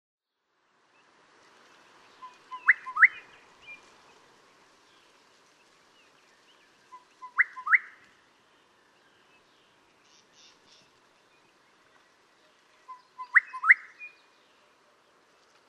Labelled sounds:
Gorgeous Bushshrike (Telophorus viridis)
- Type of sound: song
- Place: Mkhuze Game Reserve, Kwazulu-Natal, South Africa
- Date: 2014-11-03 14:00